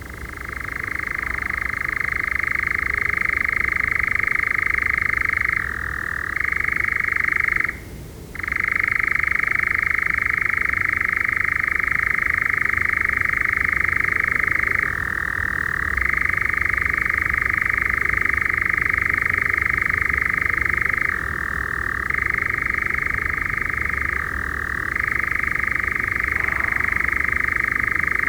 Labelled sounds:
European Nightjar (Caprimulgus europaeus)
- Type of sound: song
- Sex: male
- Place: Forest Heath District (near Brandon), Suffolk, England, United Kingdom
- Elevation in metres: 60
- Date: 1993-06-04
- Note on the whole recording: Nightjar song ... not filtered ... parabolic ... a mono download ... Mayday Forest Thetford